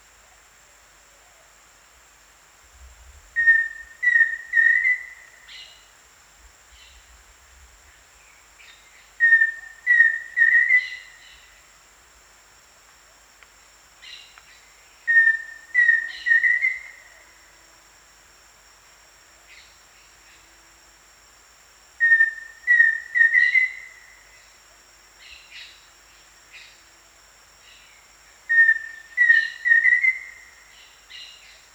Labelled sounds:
Pheasant Cuckoo (Dromococcyx phasianellus)
- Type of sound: song